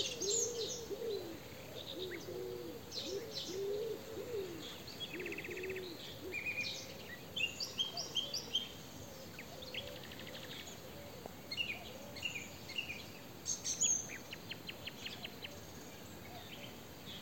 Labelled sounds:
Song Thrush (Turdus philomelos)
- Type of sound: song